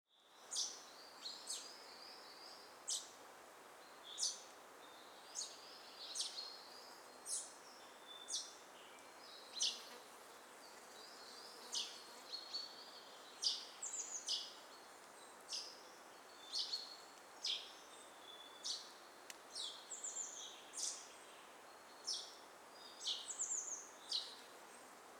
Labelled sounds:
Common Chaffinch (Fringilla coelebs)
- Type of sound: call
- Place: Krainya Martynka, Irshavs'kyi district, Zakarpattia Oblast, Ukraine
- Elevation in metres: 600
- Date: 2023-05-02 15:00